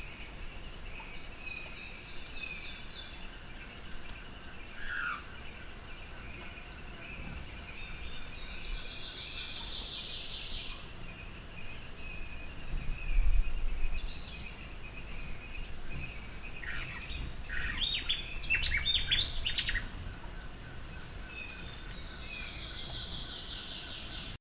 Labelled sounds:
Bay Wren (Cantorchilus nigricapillus)